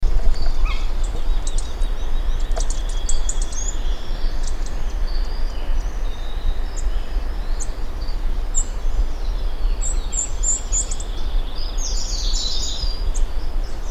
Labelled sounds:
Common Jery (Neomixis tenella)
- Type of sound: call
- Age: adult
- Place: Antsirabe, Sambava, Antsiranana Province, Madagascar
- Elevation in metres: 480
- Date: 2020-10-20 07:25